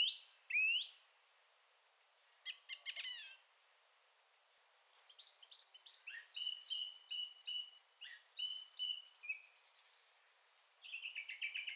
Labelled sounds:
Song Thrush (Turdus philomelos)
- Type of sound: song